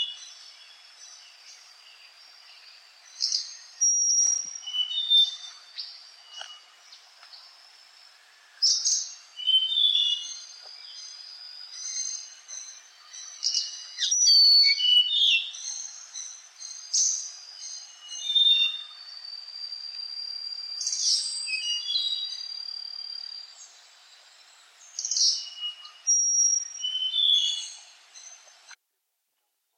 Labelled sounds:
Grey-chested Jungle Flycatcher (Cyornis umbratilis)
- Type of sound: song